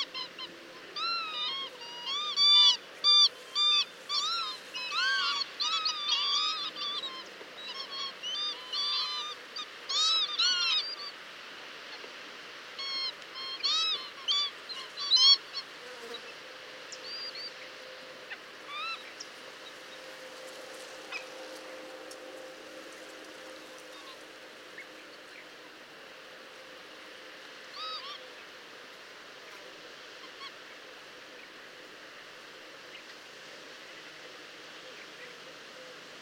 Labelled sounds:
Northern Lapwing (Vanellus vanellus)
- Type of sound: call